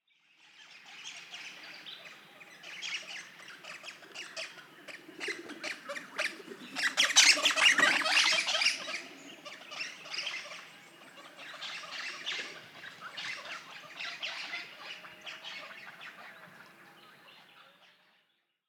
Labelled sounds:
Crimson Rosella (Platycercus elegans)
- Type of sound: flight call
- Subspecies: elegans
- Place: Dunn's Swamp, Wollemi National Park, New South Wales, Australia
- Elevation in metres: 650
- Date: 2016-10-24 08:00